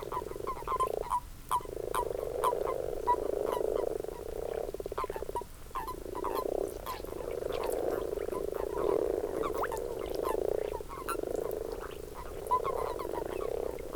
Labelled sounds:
Common Frog (Rana temporaria)
- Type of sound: advertisement call